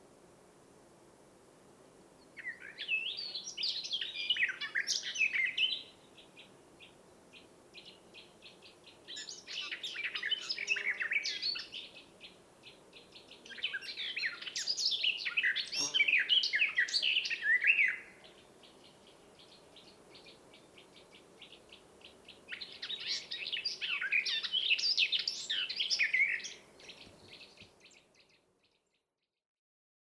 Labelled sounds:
Garden Warbler (Sylvia borin)
- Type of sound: song